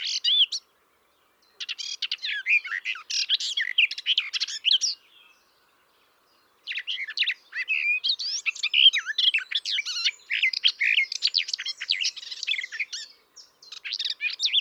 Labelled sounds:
Garden Warbler (Sylvia borin)
- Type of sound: song